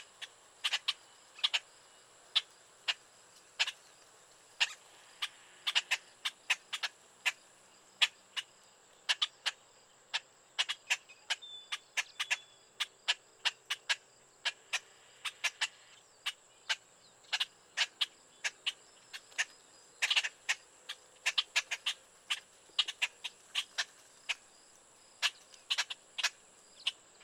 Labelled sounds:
Great-tailed Grackle (Quiscalus mexicanus)
- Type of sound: call